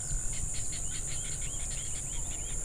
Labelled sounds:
African Crake (Crecopsis egregia)
- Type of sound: call
- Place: Marais littoraux de Koba, Guinea
- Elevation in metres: 0
- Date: 2022-05-14 08:00